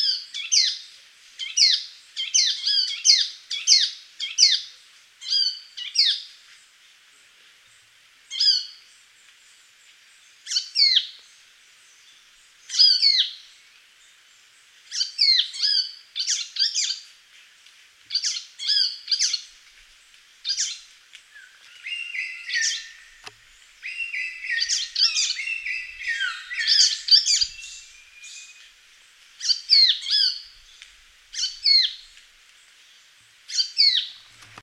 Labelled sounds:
Blue-capped Ifrit (Ifrita kowaldi)
- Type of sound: call